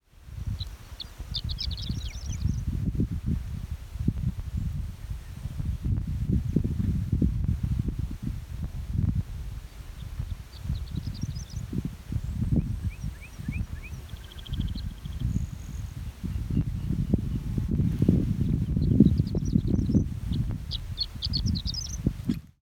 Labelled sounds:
Horned Lark (Eremophila alpestris)
- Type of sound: song
- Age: adult
- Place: CR 47, Weld County, Colorado, United States
- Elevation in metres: 1600
- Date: 2021-06-30 11:00
- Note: natural vocalization from a beautiful short grass prairie, lots of wind